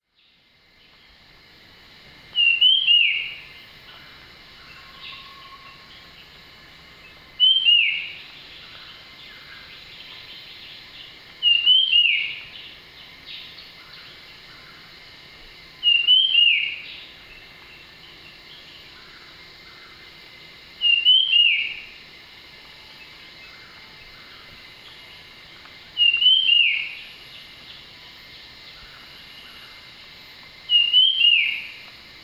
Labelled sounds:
Puff-throated Babbler (Pellorneum ruficeps)
- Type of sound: song
- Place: U Trail, Khao Nor Chu Chi, Thailand
- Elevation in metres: 60
- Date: 2014-05-16 07:30